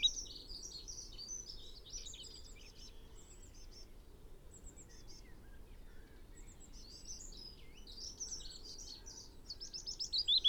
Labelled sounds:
Willow Warbler (Phylloscopus trochilus)